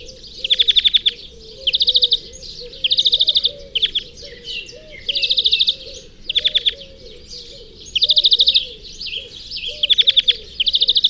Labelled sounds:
European Greenfinch (Chloris chloris)